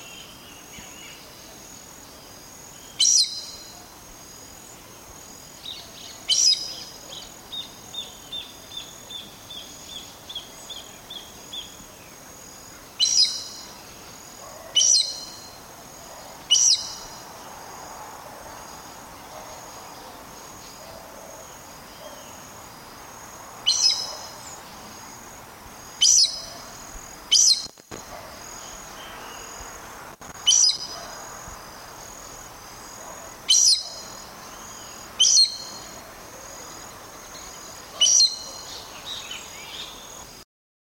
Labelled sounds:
Chestnut-eared Aracari (Pteroglossus castanotis)
- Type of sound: call